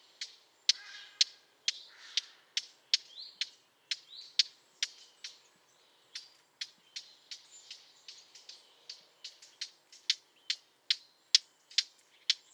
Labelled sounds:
Eurasian Blackcap (Sylvia atricapilla)
- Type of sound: call
- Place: Les Bréviaires, Yvelines, Île-de-France, France
- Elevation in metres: 170
- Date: 2019-08-03 06:30